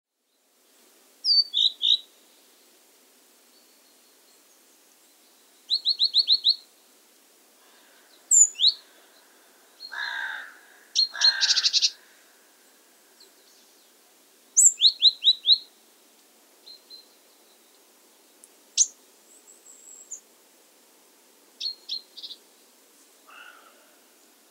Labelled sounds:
Great Tit (Parus major)
- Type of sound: call
- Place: Lümanda vald, Saaremaa, Estonia
- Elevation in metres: 0
- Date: 2017-10-22 08:49